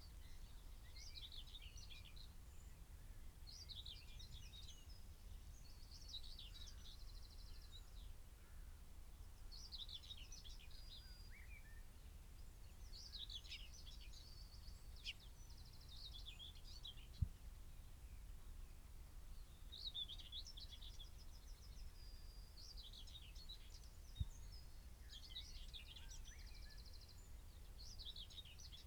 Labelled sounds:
Common Whitethroat (Curruca communis)
- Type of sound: song